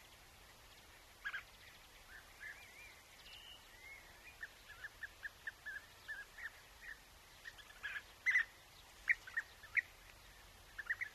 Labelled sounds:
European Bee-eater (Merops apiaster)